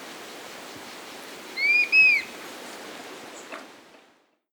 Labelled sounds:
Yellow-crowned Tyrannulet (Tyrannulus elatus)
- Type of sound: song
- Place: Mana Dulce, Cundinamarca, Colombia
- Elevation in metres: 380
- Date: 2020-03-03 11:00